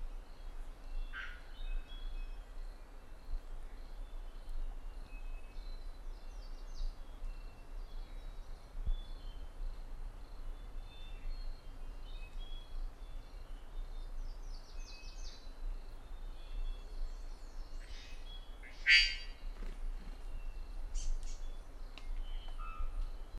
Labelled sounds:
Three-wattled Bellbird (Procnias tricarunculatus)
- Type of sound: song